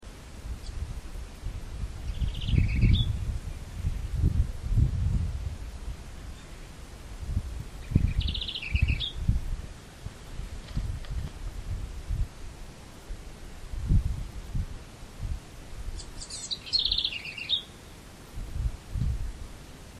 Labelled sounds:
House Wren (Troglodytes aedon)
- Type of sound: song
- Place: PARNA da Lagoa do Peixe, Tavares, Rio Grande do Sul, Brazil
- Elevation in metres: 0
- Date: 2011-09-21 08:00